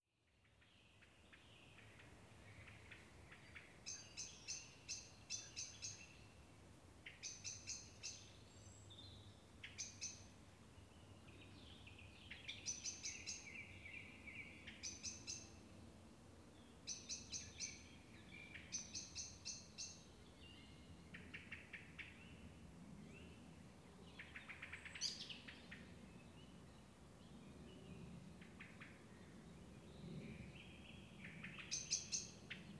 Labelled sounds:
Common Blackbird (Turdus merula)
- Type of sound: alarm call
- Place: Naturpark Stromberg-Heuchelberg, Baden-Württemberg, Germany
- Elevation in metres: 300
- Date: 2023-06-07 21:05
- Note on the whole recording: Roding area of Eurasian Woodcock Scolopax rusticola in mixed forest. Blackbird alarming for unknown reason. Extract of XC831402